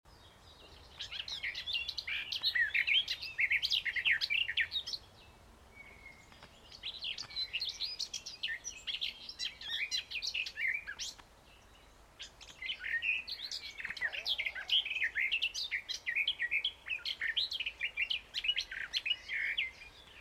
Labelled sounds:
Garden Warbler (Sylvia borin)
- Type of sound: song
- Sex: male
- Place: Neunkirch, Oberklettgau, Schaffhausen, Switzerland
- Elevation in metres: 440
- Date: 2021-05-03 10:30